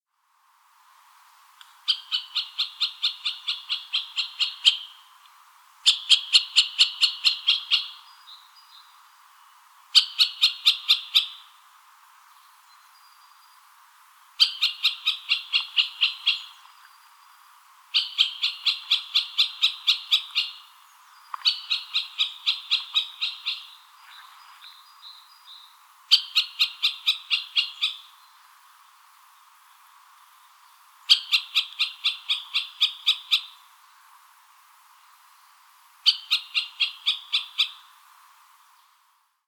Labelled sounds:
Middle Spotted Woodpecker (Dendrocoptes medius)
- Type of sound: call
- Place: Riesewohld, Dithmarschen, Schleswig-Holstein, Germany
- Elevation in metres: 33
- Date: 2011-03-12